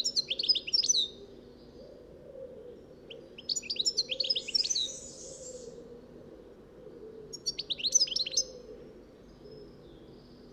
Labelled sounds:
European Goldfinch (Carduelis carduelis)
- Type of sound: song